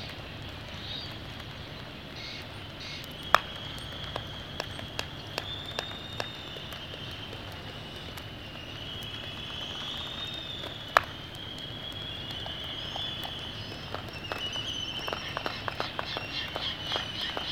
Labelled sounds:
Laysan Albatross (Phoebastria immutabilis)